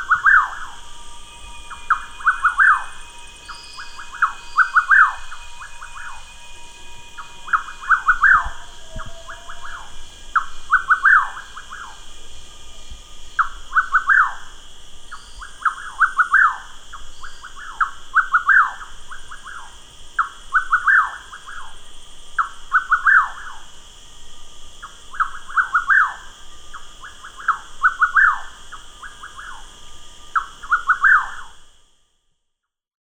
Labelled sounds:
Rufous Nightjar (Antrostomus rufus)
- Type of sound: song